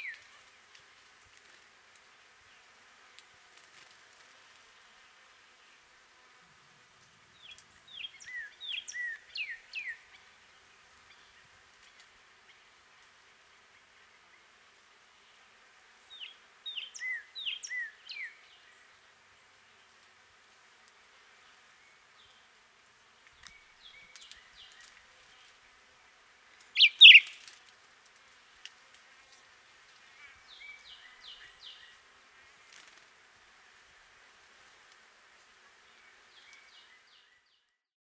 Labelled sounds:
Black-whiskered Vireo (Vireo altiloquus)
- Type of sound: song